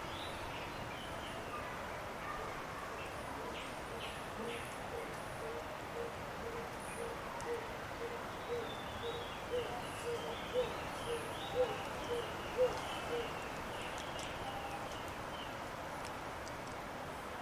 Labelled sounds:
Narina Trogon (Apaloderma narina)
- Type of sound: song